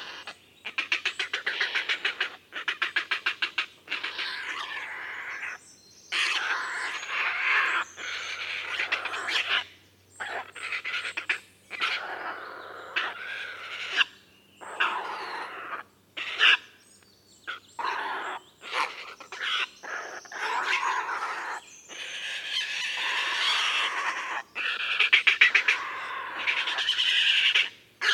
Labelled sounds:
Grey Heron (Ardea cinerea)